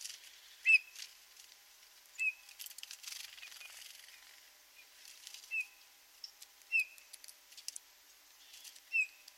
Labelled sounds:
Eurasian Bullfinch (Pyrrhula pyrrhula)
- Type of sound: call
- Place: Straumsbukta SNI, Norway
- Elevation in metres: 10
- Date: 2013-10-19 08:00
- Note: Zoom H6 Telinga PIP stereo